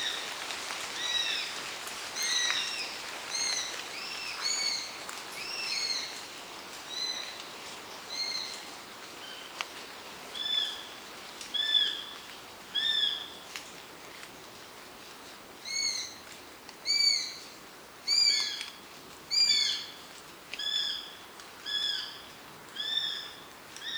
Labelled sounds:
Eurasian Sparrowhawk (Accipiter nisus)